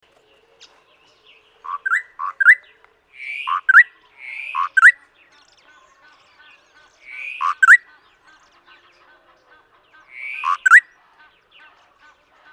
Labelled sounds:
Slate-colored Boubou (Laniarius funebris)
- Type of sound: call, song
- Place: Simbo Resort, Lake Langano, Ethiopia
- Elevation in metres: 1600
- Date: 2014-12-28 06:30
- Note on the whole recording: natural vocalization; song duet from the same pair as in XC267195. Partway through the cut I switched focus to the other of the pair. At the edge of the cut there are a few calls as one of the birds flew away